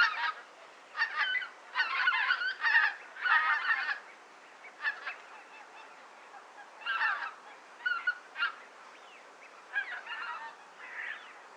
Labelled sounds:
Eurasian Wigeon (Mareca penelope)
- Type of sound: flight call